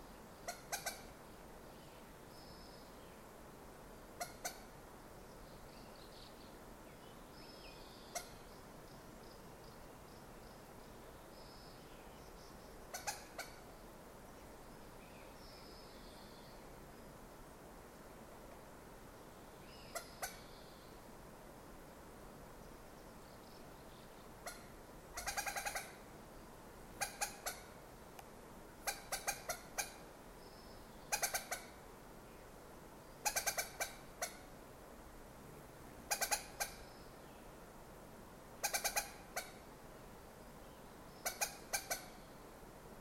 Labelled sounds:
Chestnut-throated Huet-huet (Pteroptochos castaneus)
- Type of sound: call